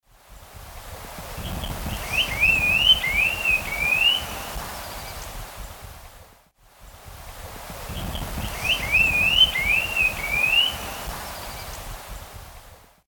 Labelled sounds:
Rufous-browed Peppershrike (Cyclarhis gujanensis)
- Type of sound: song
- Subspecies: virenticeps
- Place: Loja: Cerro Colambo, Ecuador
- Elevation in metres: 2300